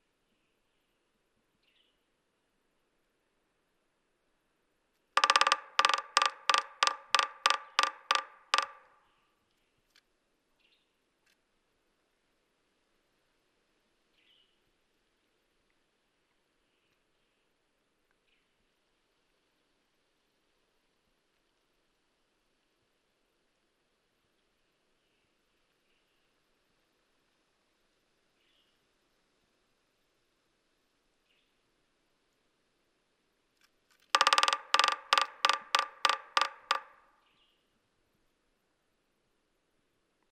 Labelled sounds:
Williamson's Sapsucker (Sphyrapicus thyroideus)
- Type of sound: drumming